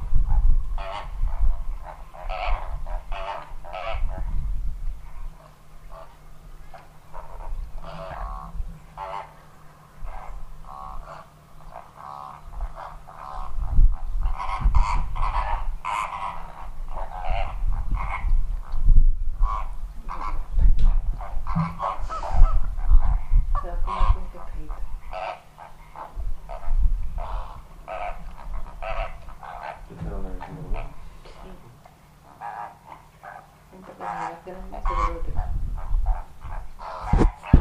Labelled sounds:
Greater Flamingo (Phoenicopterus roseus)
- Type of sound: call